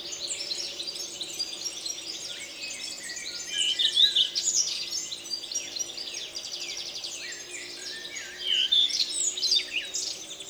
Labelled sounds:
Common Redstart (Phoenicurus phoenicurus)
- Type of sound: song